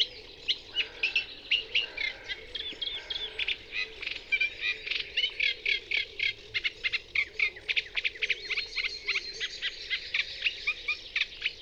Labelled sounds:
Eurasian Reed Warbler (Acrocephalus scirpaceus)
- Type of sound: song